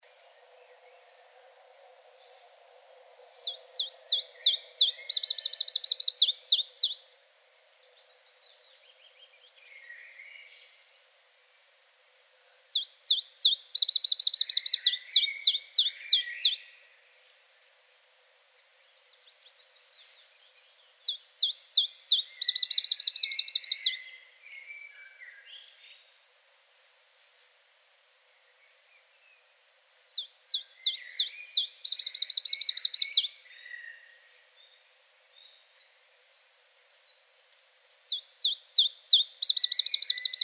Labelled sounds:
Iberian Chiffchaff (Phylloscopus ibericus)
- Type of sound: song
- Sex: male
- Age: adult
- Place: Stockholm, Stockholm Municipality, Stockholms län, Sweden
- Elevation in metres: 40
- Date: 2010-05-10 10:00
- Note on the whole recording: No changes except for noise reduction